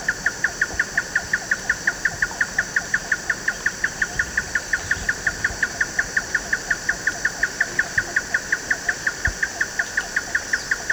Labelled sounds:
Bornean Barbet (Psilopogon eximius)
- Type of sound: song
- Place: Mount. Trusmadi, Malaysia
- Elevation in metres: 1300
- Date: 2023-07-03 15:30